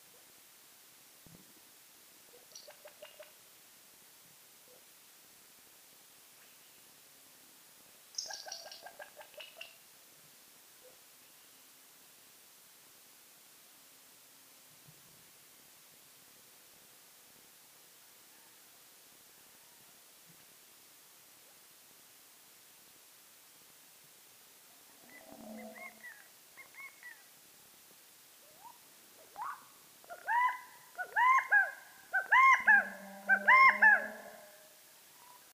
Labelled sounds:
California Quail (Callipepla californica)